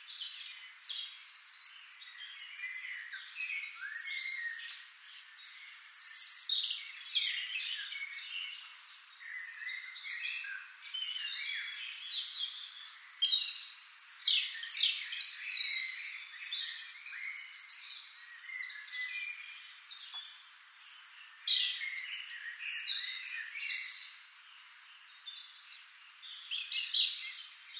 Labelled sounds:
European Robin (Erithacus rubecula)